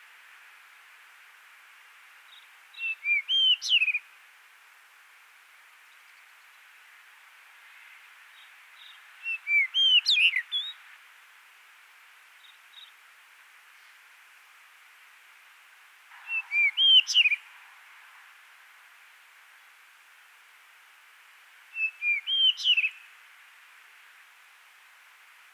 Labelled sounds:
Cape Rock Thrush (Monticola rupestris)